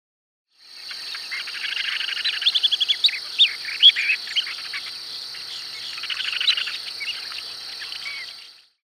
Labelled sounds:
Long-billed Dowitcher (Limnodromus scolopaceus)
- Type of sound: call, song
- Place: Viera Wetlands, Florida, United States
- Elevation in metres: 10
- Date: 2014-04-06 07:38
- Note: brief song with calls, two loud triils are Lesser Yellowlegs on mudflats created by drying up sewage ponds